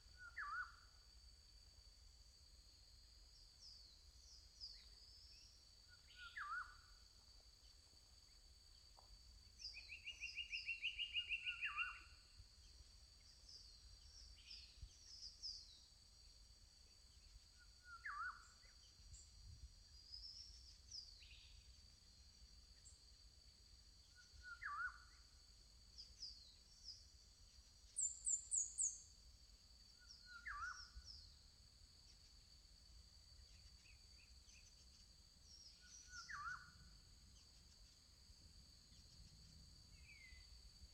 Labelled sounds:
Dark-throated Oriole (Oriolus xanthonotus)
- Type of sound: call
- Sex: male
- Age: adult
- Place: Panti Bird Sanctuary, Johor, Malaysia
- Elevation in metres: 10
- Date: 2023-03-12 09:00